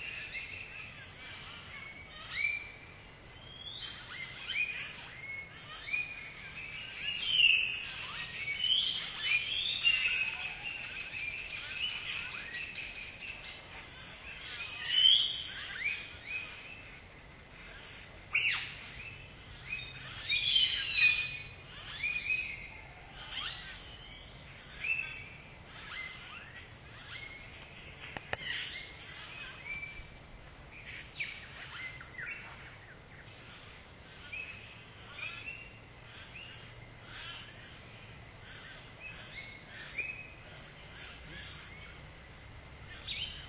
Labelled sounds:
Southern Hill Myna (Gracula indica)
- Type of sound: near its nesting hole